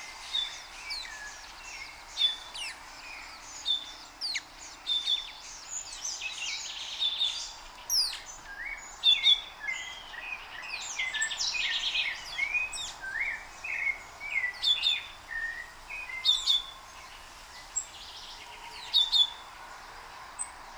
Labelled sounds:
Yellow-throated Euphonia (Euphonia hirundinacea)
- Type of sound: call
- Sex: male
- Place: Puntarenas, Costa Rica
- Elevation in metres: 1400
- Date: 2013-05-26 08:44